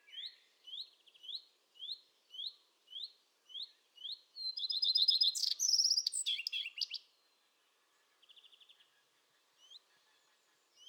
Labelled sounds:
Common Redstart (Phoenicurus phoenicurus)